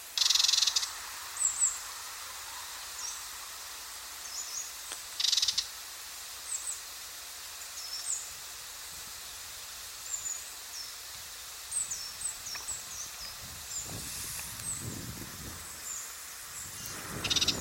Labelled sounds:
Melodious Warbler (Hippolais polyglotta)
- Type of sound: begging call
- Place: Parque do Bom Jesus (near Braga), Braga, Braga, Portugal
- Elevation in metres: 400
- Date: 2022-07-28 10:14